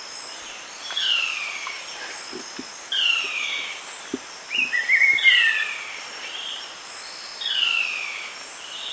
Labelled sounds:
Slate-colored Grosbeak (Saltator grossus)
- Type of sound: song
- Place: Kourou, piste de la Montagne Plomb, French Guiana
- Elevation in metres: 10
- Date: 2018-10-14 09:00